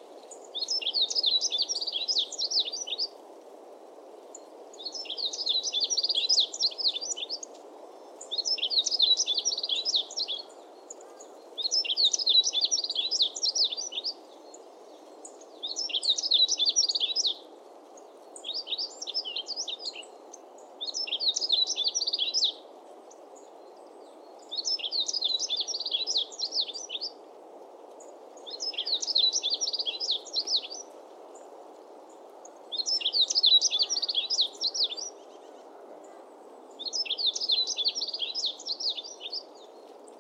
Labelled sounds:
Yellow-throated Bunting (Emberiza elegans)